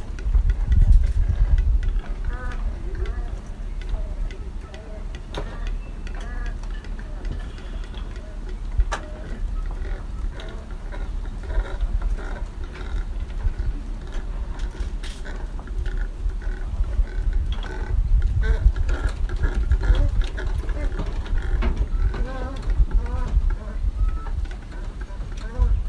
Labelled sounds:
Double-crested Cormorant (Nannopterum auritum)
- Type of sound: call